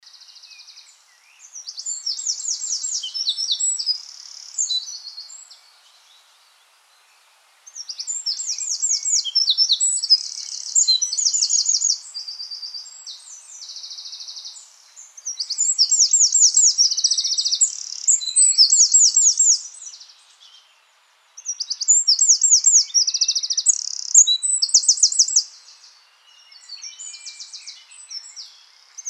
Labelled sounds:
Eurasian Wren (Troglodytes troglodytes)
- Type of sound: song
- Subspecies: indigenus
- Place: Eldred Ave, Brighton and Hove, England, United Kingdom
- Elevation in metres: 50
- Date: 2020-04-08 06:41